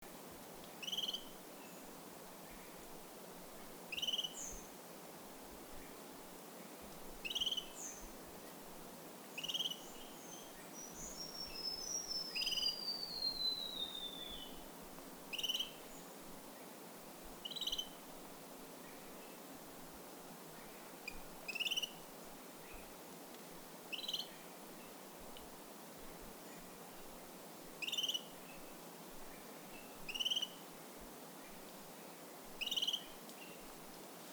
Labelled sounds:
Eared Pygmy Tyrant (Myiornis auricularis)
- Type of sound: song
- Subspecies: auricularis
- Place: Monte Alegre, Telêmaco Borba, Paraná, Brazil
- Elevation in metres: 850
- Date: 2013-07-16 07:00
- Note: FCF0905 - Fonoteca Casa da Floresta